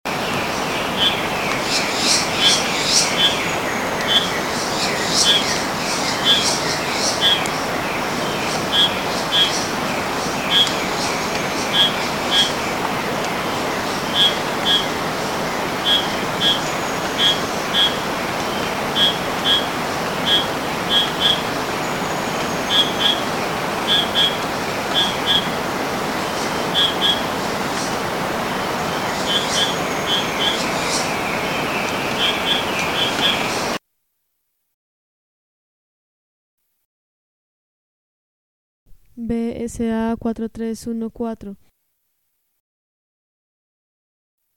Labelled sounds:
Buff-rumped Warbler (Myiothlypis fulvicauda)